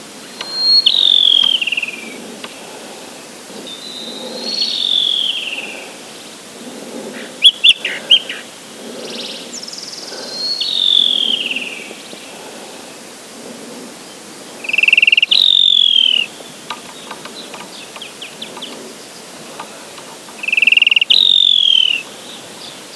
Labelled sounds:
African Rock Pipit (Anthus crenatus)
- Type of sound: song
- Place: Prynnsberg Tower area, Groblershoop, Northern Cape, South Africa
- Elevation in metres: 1100
- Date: 2018-01-22 09:00